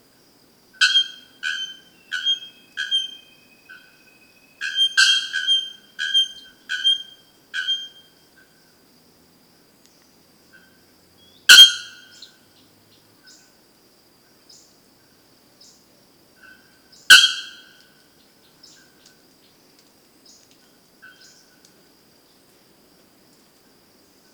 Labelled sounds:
Bare-throated Bellbird (Procnias nudicollis)